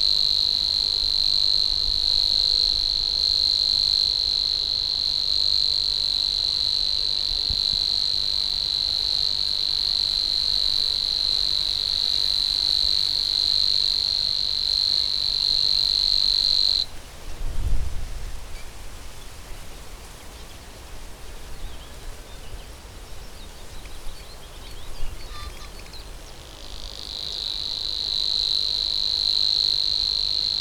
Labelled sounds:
Savi's Warbler (Locustella luscinioides)
- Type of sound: song